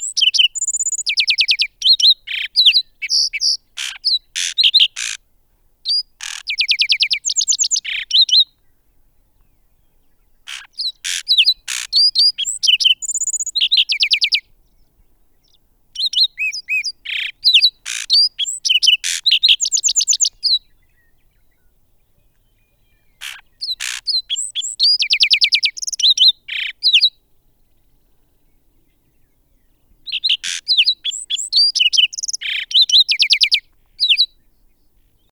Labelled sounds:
Lark Sparrow (Chondestes grammacus)
- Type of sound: song